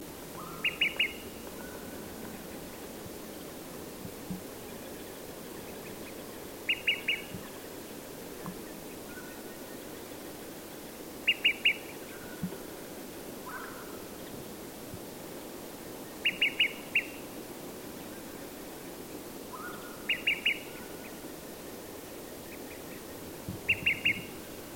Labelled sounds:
Olive-sided Flycatcher (Contopus cooperi)
- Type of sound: call
- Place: Winston Springs, San Gabriel Mountains, Los Angeles County, California, United States
- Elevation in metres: 2000
- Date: 2015-04-30 19:34
- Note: Calls by two or possibly three olive-sided flycatchers. Recorded shortly after sunset. Equipment: Olympus LS-10, Telinga 22 inch dish, Sennheiser ME62 microphone. Modifications to the file: cropped